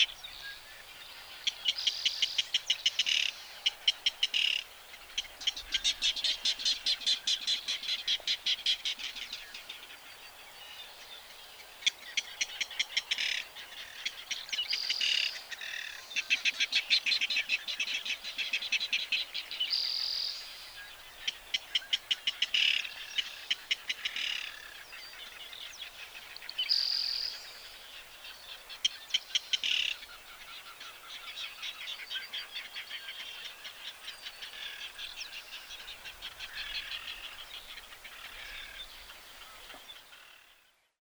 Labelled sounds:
Clapper Rail (Rallus crepitans)
- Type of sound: call